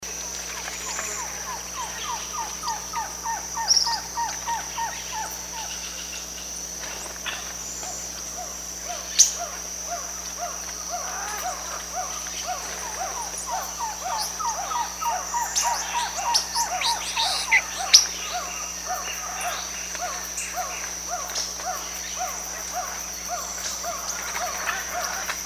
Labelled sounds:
Black-tailed Trogon (Trogon melanurus)
- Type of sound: song
- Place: Vila Bela da Santíssima Trindade, MG. Fazenda Boa Esperança, Brazil
- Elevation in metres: 200
- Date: 2003-03-23 10:06
- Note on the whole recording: dry forest on one side of track and pasture with forest fragment on the other